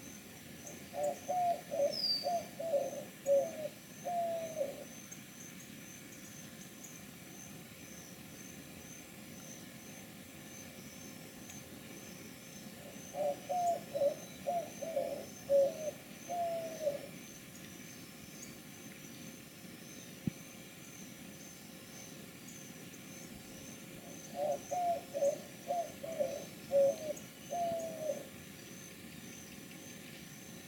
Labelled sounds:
White-winged Dove (Zenaida asiatica)
- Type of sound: song